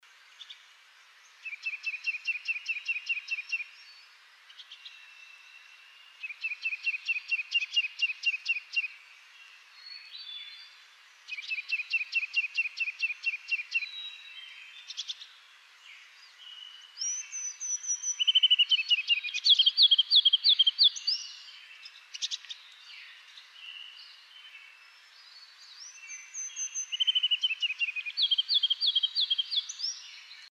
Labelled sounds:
Ruby-crowned Kinglet (Corthylio calendula)
- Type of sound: song
- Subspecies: grinnelli
- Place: Fish Creek, near Hyder, Alaska, United States
- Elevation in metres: 40
- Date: 2014-06-24 09:17
- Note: subspecies as used by Gibson & Kessel 1997, Browning 1979; 5th recording of this individual (first two not uploaded); a long series of one note, half of which I missed while doing the annotation for the 4th recording